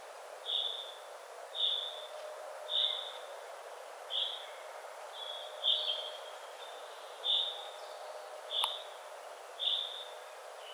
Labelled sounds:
Common Chaffinch (Fringilla coelebs)